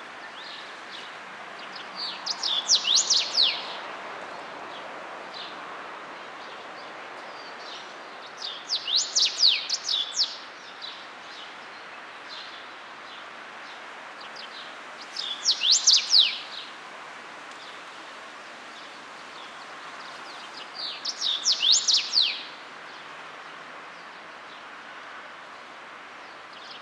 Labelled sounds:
House Bunting (Emberiza sahari)
- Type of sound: song